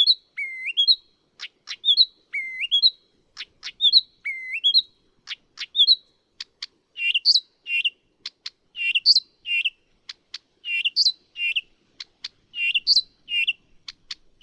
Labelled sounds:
Blyth's Reed Warbler (Acrocephalus dumetorum)
- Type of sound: song